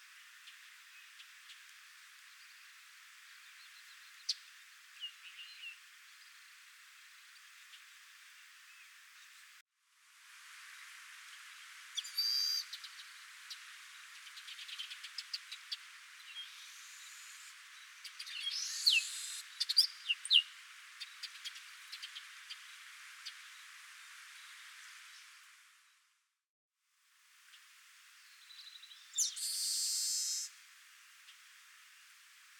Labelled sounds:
Yellow-winged Blackbird (Agelasticus thilius)